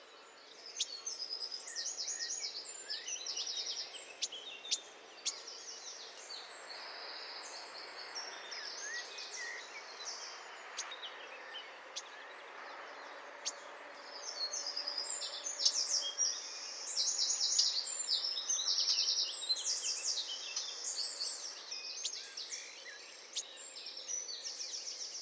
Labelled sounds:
Marsh Warbler (Acrocephalus palustris)
- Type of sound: "vuit" call, aberrant, alarm call
- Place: Gif-sur-Yvette, Essonne, Île-de-France, France
- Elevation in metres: 60
- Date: 2020-05-22 05:30